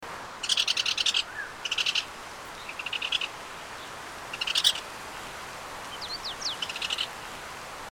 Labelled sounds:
Stierling's Woodpecker (Dendropicos stierlingi)
- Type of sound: call
- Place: Dzalanyama Forest Reserve, Lilongwe, Central Region, Malawi
- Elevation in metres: 1200
- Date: 2023-09-24